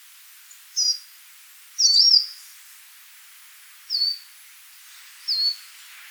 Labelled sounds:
Coal Tit (Periparus ater)
- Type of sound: call
- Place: Valleraugue, Gard, Occitanie, France
- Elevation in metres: 1100
- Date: 2017-07-15 17:00